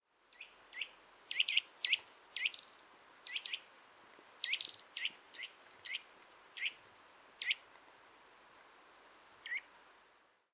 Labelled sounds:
Eurasian Nuthatch (Sitta europaea)
- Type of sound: call
- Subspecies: europaea
- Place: Tartu, Tartu City, Tartu maakond, Estonia
- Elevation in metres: 60
- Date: 2020-11-15 10:00
- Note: Rare rattle (mixed with djut-calls) reminiscent of Red-breasted Flycatcher. Never heard such a call from a Nuthatch. HPF, NR